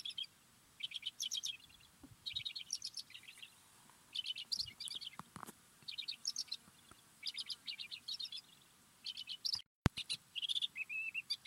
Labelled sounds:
Melodious Lark (Mirafra cheniana)